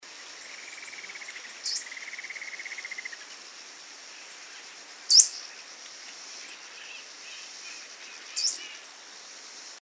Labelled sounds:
Planalto Hermit (Phaethornis pretrei)
- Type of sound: flight call
- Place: Achira, Samaipata, Santa Cruz, Bolivia
- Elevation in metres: 1570
- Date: 2021-02-19 12:22
- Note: DCB 821-1b